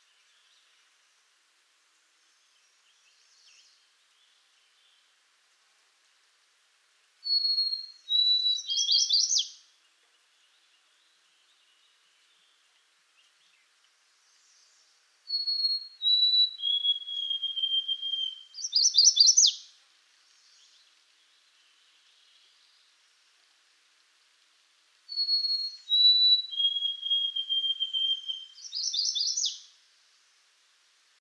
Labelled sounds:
Magnolia Warbler (Setophaga magnolia)
- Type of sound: song